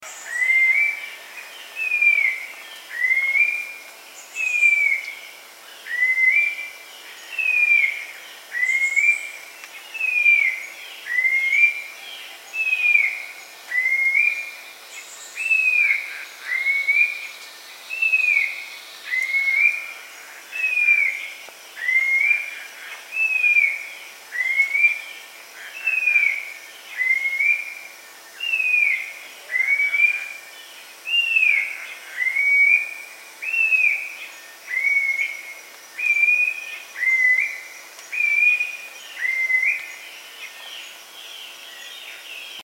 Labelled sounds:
Falcated Wren-Babbler (Ptilocichla falcata)
- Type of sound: song
- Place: Palawan, forest near Sabang, Philippines
- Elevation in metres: 120
- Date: 2010-04-22